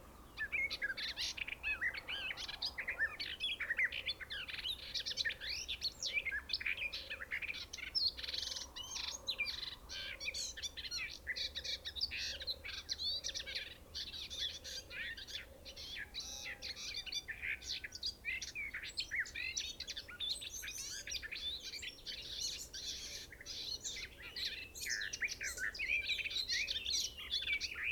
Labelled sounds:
Garden Warbler (Sylvia borin)
- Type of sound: song
- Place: Arrondissement de Poitiers (near Quinçay), Vienne, Nouvelle-Aquitaine, France
- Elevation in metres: 130
- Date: 2011-07-02 07:00